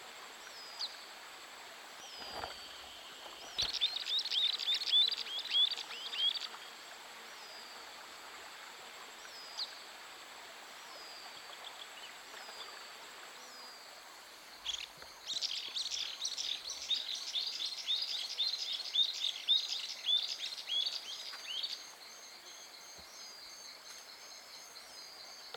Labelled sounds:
Drab Water Tyrant (Ochthornis littoralis)
- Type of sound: duet, song
- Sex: female, male
- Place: Bella Flor (near Puerto Rico), Manuripi, Pando Department, Bolivia
- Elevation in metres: 180
- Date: 2021-10-19 16:03